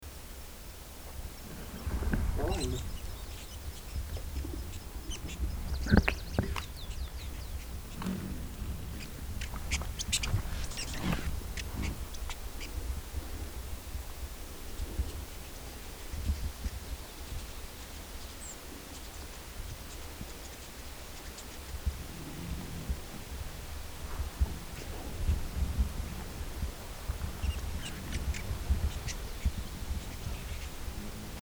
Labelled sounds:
Hyacinth Visorbearer (Augastes scutatus)
- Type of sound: song
- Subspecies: ilseae
- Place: Campina do Bananal, Brazil
- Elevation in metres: 1200
- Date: 2022-02-28 07:30